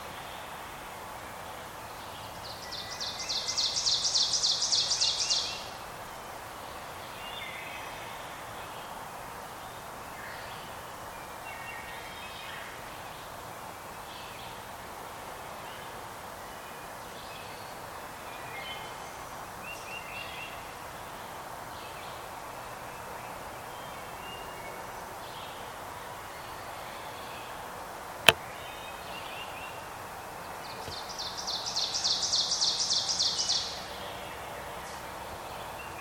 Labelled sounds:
Ovenbird (Seiurus aurocapilla)
- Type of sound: song
- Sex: male
- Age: adult
- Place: Harrison Township (near Harrison), Hamilton County, Ohio, United States
- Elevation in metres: 200
- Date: 2022-05-11 13:33
- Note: Bird recorded from truck with windows down. Mature deciduous forest with oak, hickory, maple and beech. Dense understory